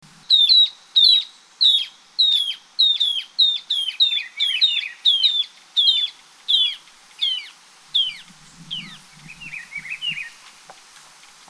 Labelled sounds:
Orange-eyed Thornbird (Phacellodomus erythrophthalmus)
- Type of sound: song
- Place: Pq.Neblinas, Bertioga, São Paulo, Brazil
- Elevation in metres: 420
- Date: 2018-04-19 07:30
- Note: FCF2439 - Fonoteca Casa da Floresta